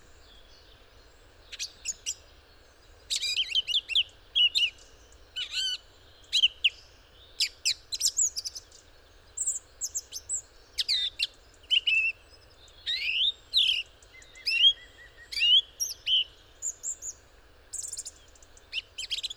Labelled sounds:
Song Thrush (Turdus philomelos)
- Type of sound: call, song
- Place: Saint-Servant, Morbihan, Bretagne, France
- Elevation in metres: 40
- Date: 2019-12-27 10:07